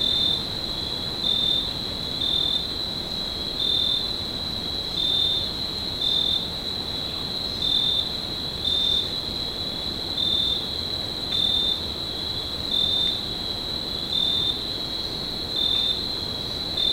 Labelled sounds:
Wattled Guan (Aburria aburri)
- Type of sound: song